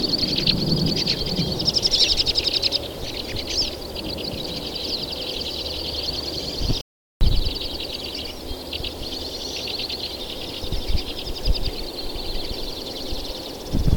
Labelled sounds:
Two-barred Crossbill (Loxia leucoptera)
- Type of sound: song
- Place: Enterprise Road, stop 4, near Lac la Hache, Cariboo, British Columbia, Canada
- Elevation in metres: 900
- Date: 2019-04-01 09:49